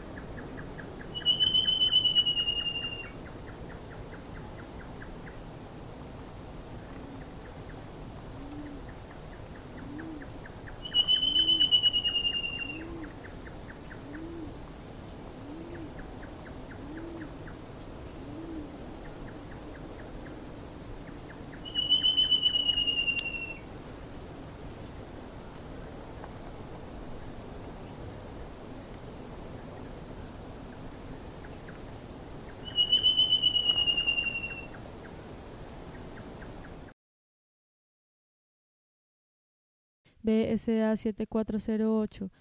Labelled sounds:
Slaty-crowned Antpitta (Grallaricula nana)